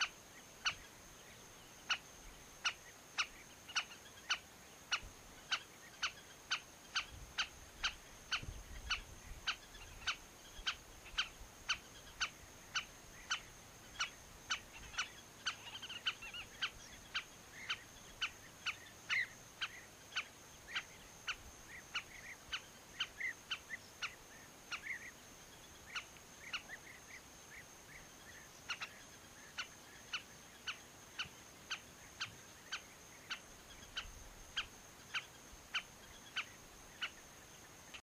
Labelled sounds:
Collared Pratincole (Glareola pratincola)
- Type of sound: alarm call